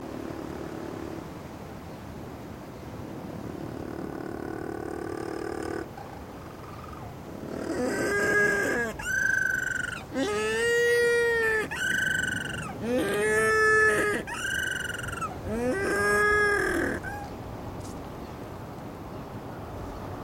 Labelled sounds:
Little Penguin (Eudyptula minor)
- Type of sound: call
- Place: Oamaru, Waitaki District, Otago, New Zealand
- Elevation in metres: 0
- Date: 2020-02-03 22:00